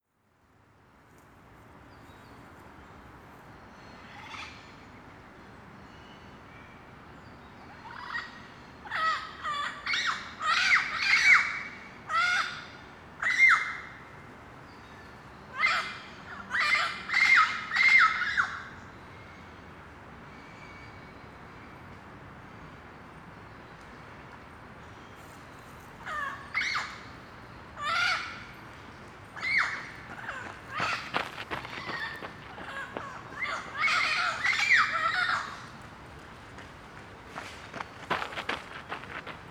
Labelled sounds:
Yellow-headed Amazon (Amazona oratrix)
- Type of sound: call
- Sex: female, male
- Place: Stuttgart, Unterer Schlossgarten, Baden-Württemberg, Germany
- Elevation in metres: 220
- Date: 2018-07-15 10:03
- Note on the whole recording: We are inside the territory of Penelope & Beppo. Mimi & Rodolfo came back to their territory from a foraging trip in Cannstatt and stopped close to the territory border (entering the other pair's territory would have resulted in a fight). Impressing calls start immediately. Distance between pairs 20 - 30 metres. Cut 1 of 2. "Swabian" Yellow-headed Amazon (Amazona oratrix) in Stuttgart / Germany